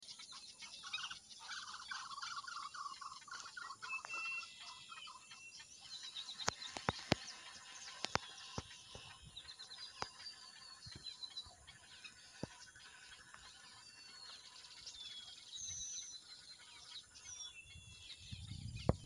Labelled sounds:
Greater Ani (Crotophaga major)
- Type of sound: alarm call
- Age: adult
- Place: Sucre, Sucre, Aragua, Venezuela
- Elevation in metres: 440
- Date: 2020-09-11 10:30